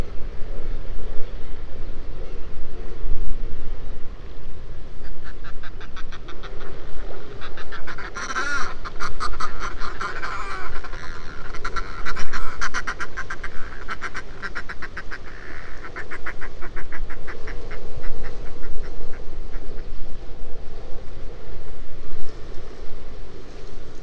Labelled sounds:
Northern Fulmar (Fulmarus glacialis)
- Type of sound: call
- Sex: female, male
- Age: adult
- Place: Tory Island, County Donegal, County Donegal, Ireland
- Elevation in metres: 10
- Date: 2023-06-17 08:30